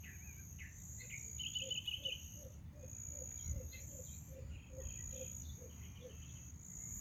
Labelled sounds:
Black-backed Bittern (Ixobrychus dubius)
- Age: adult
- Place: Herdsman Lake, City of Stirling, Western Australia, Australia
- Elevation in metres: 10
- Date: 2020-10-31 07:00
- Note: One bird calling. Observed an hour after recording was made. Weather sunny with cloud cover (>50% cloud cover). No wind